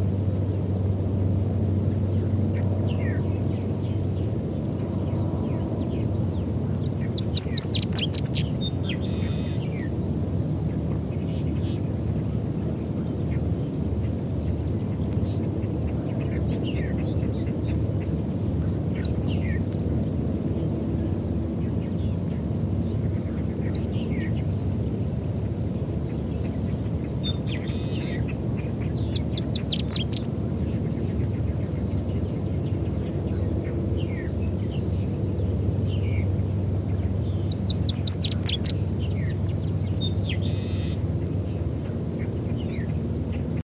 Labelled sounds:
Chestnut-throated Seedeater (Sporophila telasco)
- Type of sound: song